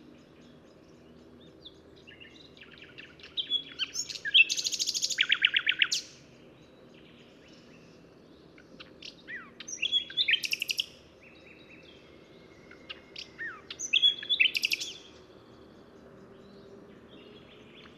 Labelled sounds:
Common Nightingale (Luscinia megarhynchos)
- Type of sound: song